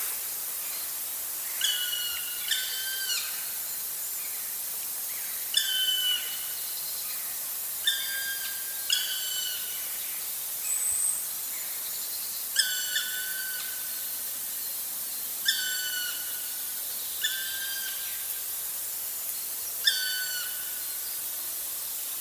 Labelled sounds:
Black Woodpecker (Dryocopus martius)